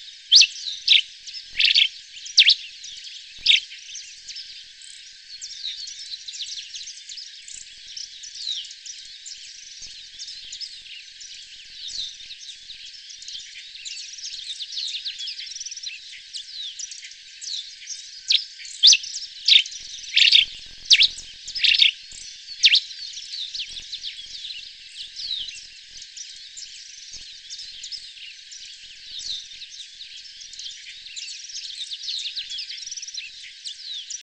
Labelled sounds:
Grey-crested Finch (Lophospingus griseocristatus)
- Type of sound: song